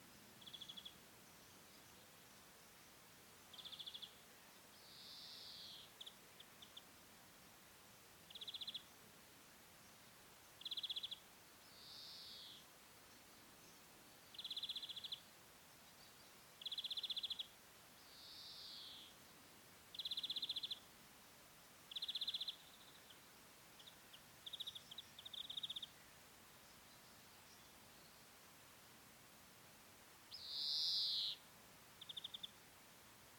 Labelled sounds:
European Greenfinch (Chloris chloris)
- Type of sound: song
- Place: Fay-aux-Loges, Loiret, Centre-Val de Loire, France
- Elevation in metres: 110
- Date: 2019-07-19 07:35